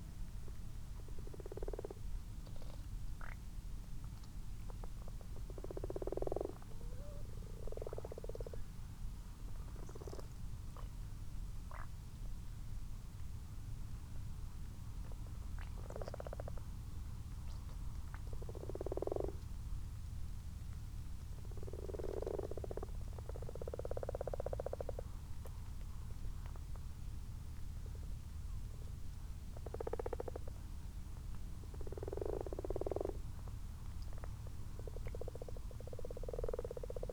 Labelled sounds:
Common Frog (Rana temporaria)
- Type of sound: advertisement call